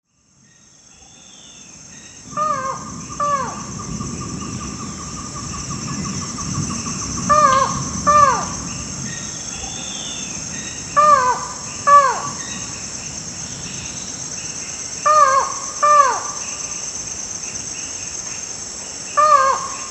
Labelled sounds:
Buckley's Forest Falcon (Micrastur buckleyi)
- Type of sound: song
- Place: Paucarillo, rio Orosa, Loreto, Peru
- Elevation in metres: 100
- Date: 2006-09-13 16:00